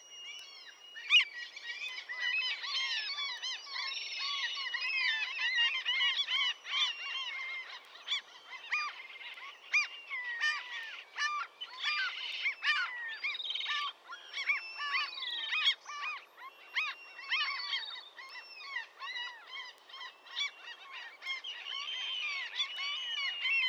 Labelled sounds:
Common Gull (Larus canus)